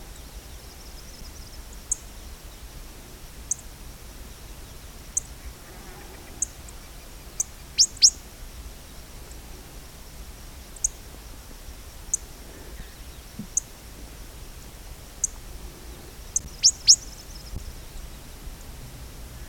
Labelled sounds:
Pampa Finch (Embernagra platensis)
- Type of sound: call